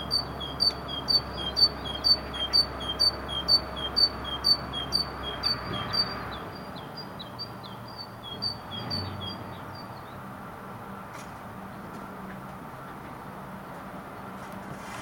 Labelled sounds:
Great Tit (Parus major)
- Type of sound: song